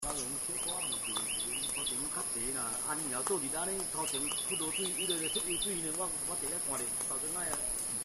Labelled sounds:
Black-naped Monarch (Hypothymis azurea)
- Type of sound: song
- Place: Hengchun Township, Pingtung County, Taiwan Province, Taiwan
- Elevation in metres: 190
- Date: 2014-09-10 08:03
- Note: As a Black-naped Monarch was calling and spotted at the same direction and location, I originally thought this was a special song type of the Black-naped Monarch. But was really confused. Comments welcomed